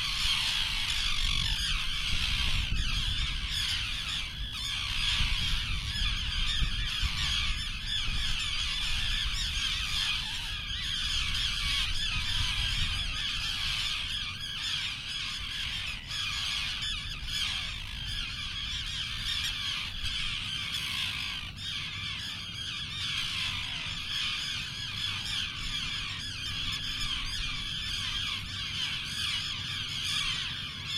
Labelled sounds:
White-cheeked Tern (Sterna repressa)